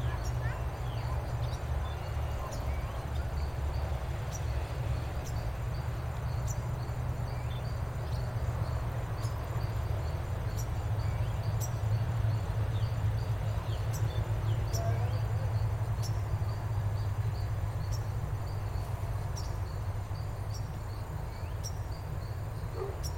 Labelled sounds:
Silver-beaked Tanager (Ramphocelus carbo)
- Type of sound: call